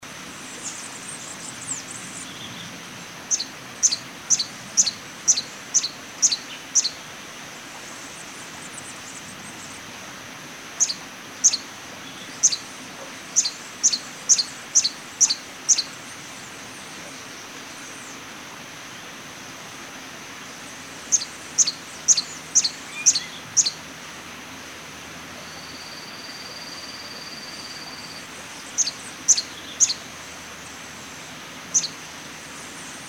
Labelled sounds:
Brown Violetear (Colibri delphinae)
- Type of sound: song
- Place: El Oro: Reserva Buenaventura 9 km WNW Piñas, Ecuador
- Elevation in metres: 500
- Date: 2008-01-17 13:15